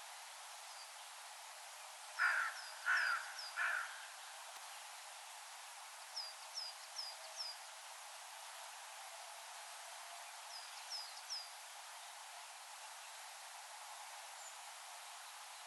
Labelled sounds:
Carrion Crow (Corvus corone)
- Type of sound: call